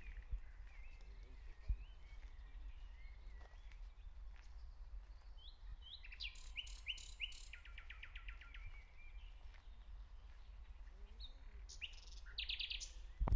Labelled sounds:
Common Nightingale (Luscinia megarhynchos)
- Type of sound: song